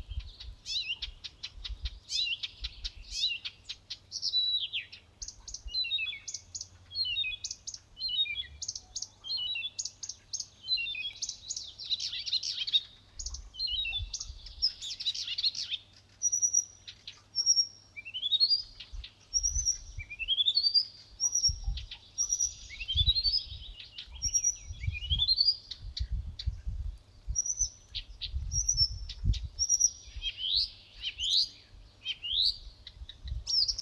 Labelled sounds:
Blyth's Reed Warbler (Acrocephalus dumetorum)
- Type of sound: song